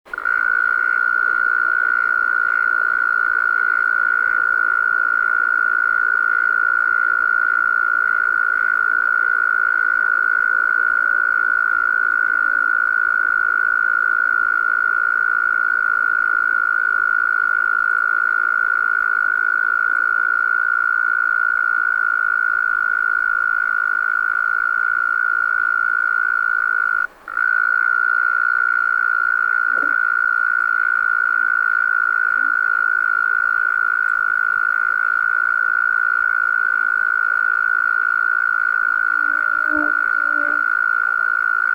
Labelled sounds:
European mole cricket (Gryllotalpa gryllotalpa)
- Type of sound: calling song
- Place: Gmina Bieżuń, żuromiński, mazowieckie, Poland
- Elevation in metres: 110
- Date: 2013-06-18 09:30
- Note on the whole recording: For comparison, in the second part of the recording Epidalea calamita song (since 1:44.0)